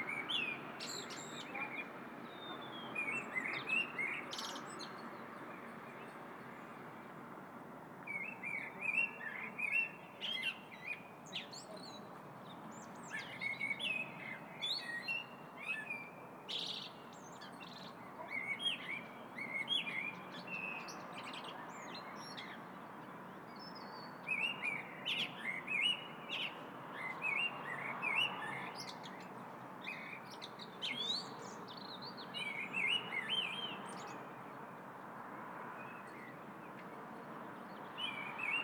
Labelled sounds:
Common Blackbird (Turdus merula)
- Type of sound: song